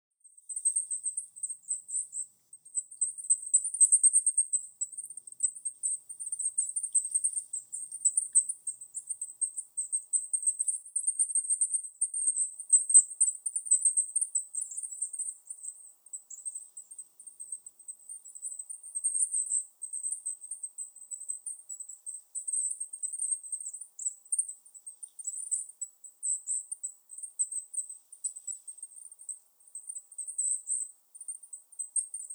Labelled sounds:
Goldcrest (Regulus regulus)
- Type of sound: song
- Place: Brumunddal, Langodden, Furnesfjorden, Norway
- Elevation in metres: 120
- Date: 2018-11-03 13:40
- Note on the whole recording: Contact sounds within a group, in search of food in the autumn